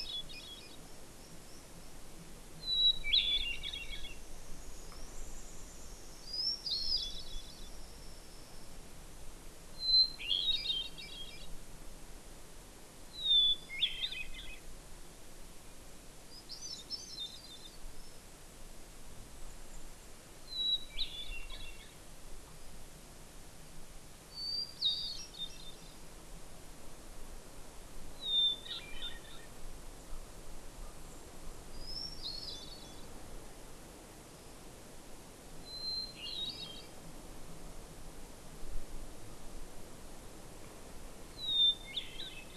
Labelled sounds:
Hermit Thrush (Catharus guttatus)
- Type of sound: song